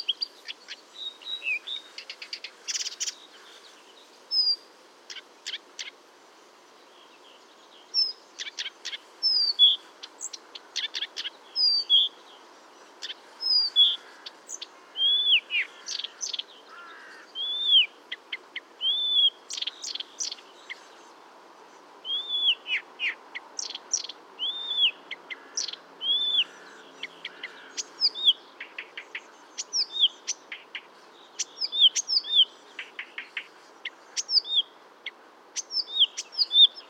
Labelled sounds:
Blyth's Reed Warbler (Acrocephalus dumetorum)